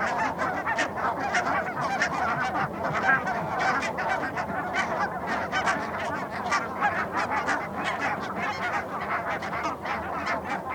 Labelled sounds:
Barnacle Goose (Branta leucopsis)